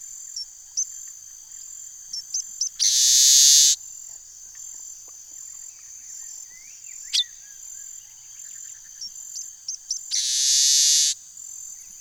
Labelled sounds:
Red-breasted Blackbird (Leistes militaris)